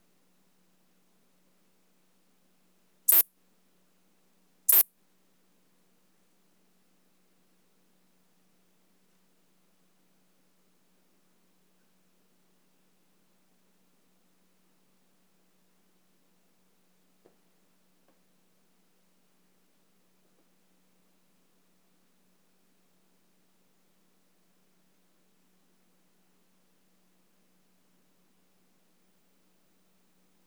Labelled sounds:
Alpine Saddle-backed Bush-cricket (Ephippiger terrestris)
- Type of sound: calling song